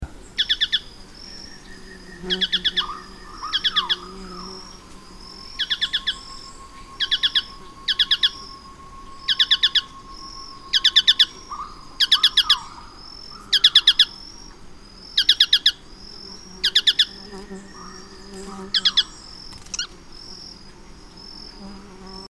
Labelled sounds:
Mouse-colored Tapaculo (Scytalopus speluncae)
- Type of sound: call
- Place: Parque Estadual Intervales. Barra Grande, Brazil
- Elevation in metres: 900
- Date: 2002-08-12 10:25